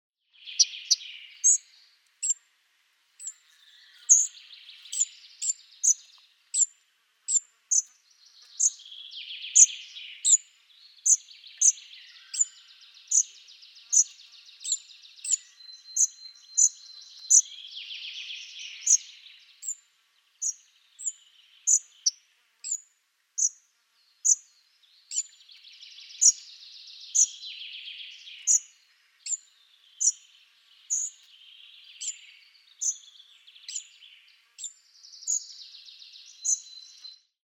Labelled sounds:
Spotted Flycatcher (Muscicapa striata)
- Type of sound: song
- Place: Kromnów nad Wisłą, Poland
- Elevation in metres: 70
- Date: 2020-06-04 21:00